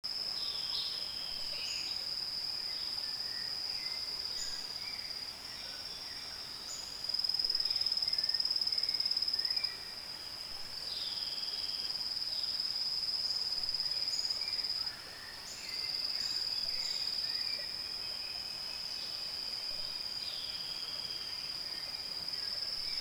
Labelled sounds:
Streak-headed Woodcreeper (Lepidocolaptes souleyetii)
- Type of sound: song
- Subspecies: souleyetii
- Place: Loja, Ecuador
- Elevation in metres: 480
- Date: 2014-04-17 04:30